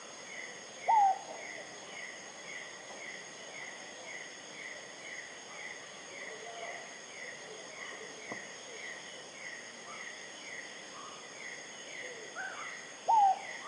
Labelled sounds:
Collared Scops Owl (Otus lettia)
- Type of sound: song
- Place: Taman Negara NP (near Kuala Tahan), Pahang, Malaysia Pennisular, Malaysia
- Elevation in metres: 90
- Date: 2020-02-16 21:40
- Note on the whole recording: in the village near the river